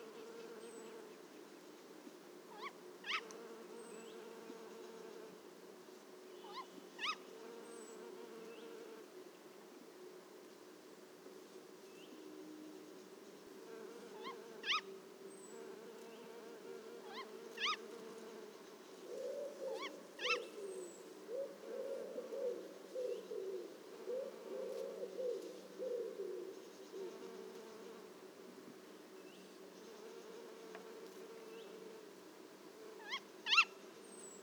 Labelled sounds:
Great Grey Owl (Strix nebulosa)
- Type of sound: alarm call